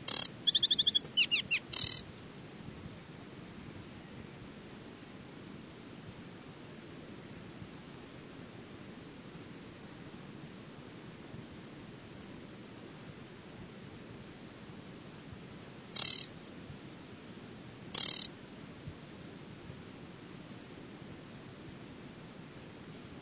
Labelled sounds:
Aquatic Warbler (Acrocephalus paludicola)
- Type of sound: song